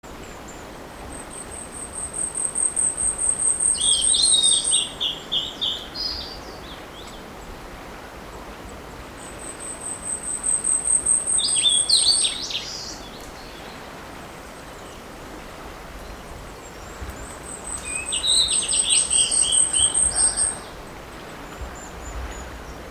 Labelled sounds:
Asian Stubtail (Urosphena squameiceps)
- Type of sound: song
- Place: Mikhaylovskiy rayon, Primorskiy kray, Russian Federation
- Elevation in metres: 260
- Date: 2016-05-13 07:00